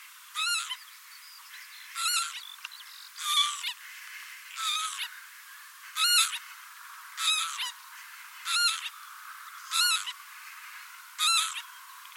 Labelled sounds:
Northern Lapwing (Vanellus vanellus)
- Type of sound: alarm call, flight call
- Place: Highland, Scotland, United Kingdom
- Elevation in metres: 120
- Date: 2016-05-08 06:00